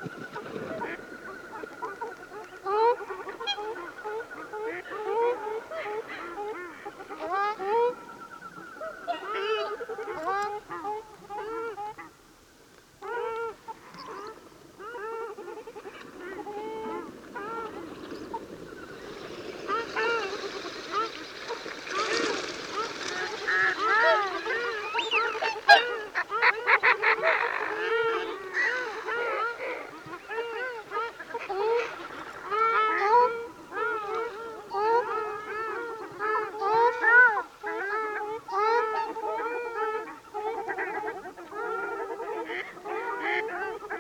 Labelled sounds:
Ruddy Shelduck (Tadorna ferruginea)